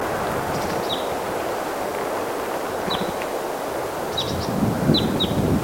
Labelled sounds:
Red Crossbill (Loxia curvirostra)
- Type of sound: flight call
- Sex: male
- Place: Mt. Waterman, San Gabriel Mountains, Los Angeles County, California, United States
- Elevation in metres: 2400
- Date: 2017-06-24 11:10
- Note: Brief recording of a Type 2 male red crossbill that was perched in a Jeffrey pine. Seen a few minutes after the recording was made when the bird had moved to a white fir. Uploaded primarily to document this flight call type at this location. Habitat: open forest with Jeffrey pine, white fir, and sugar pine at the summit of Mt. Waterman. Equipment: Sony PCM-M10 recorder and a Sennheiser MKE-400 microphone. Edits to the file: trimmed at both ends and normalized to -3 dB